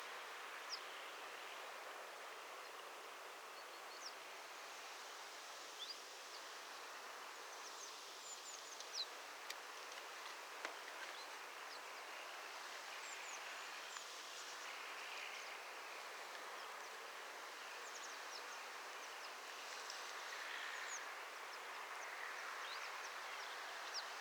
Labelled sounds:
Western Yellow Wagtail (Motacilla flava)
- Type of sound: flight call
- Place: Aerodrome of Toussus-le-Noble (near Toussus-le-Noble), Yvelines, Île-de-France, France
- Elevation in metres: 150
- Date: 2019-09-14 08:30